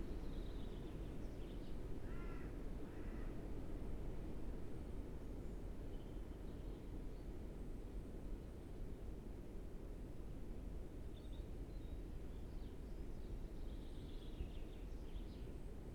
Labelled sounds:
European Robin (Erithacus rubecula)
- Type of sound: song